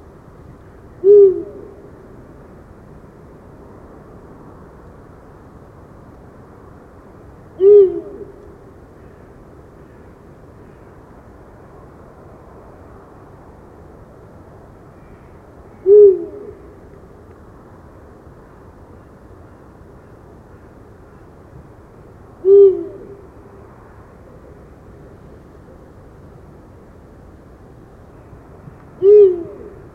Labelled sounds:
Eurasian Eagle-Owl (Bubo bubo)
- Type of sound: song